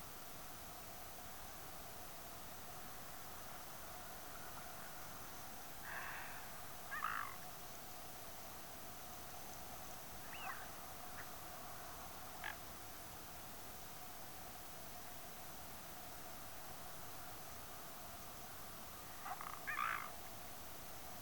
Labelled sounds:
Mute Swan (Cygnus olor)
- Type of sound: call